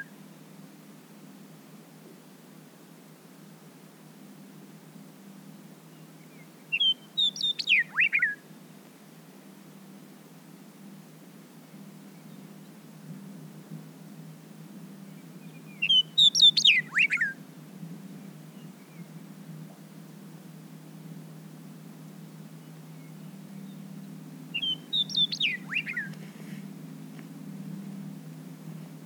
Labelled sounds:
Western Meadowlark (Sturnella neglecta)
- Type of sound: song